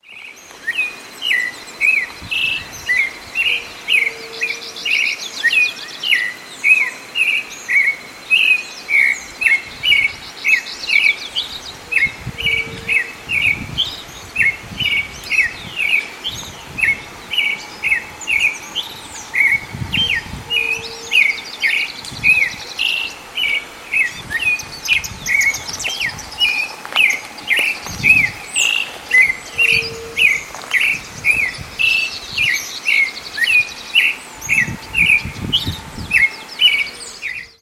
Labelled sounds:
Creamy-bellied Thrush (Turdus amaurochalinus)
- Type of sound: song
- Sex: male
- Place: Linha Bonita, Gramado, Rio Grande do Sul state, Brazil
- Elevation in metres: 600
- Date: 2013-10-28 17:00
- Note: Male perched near the forest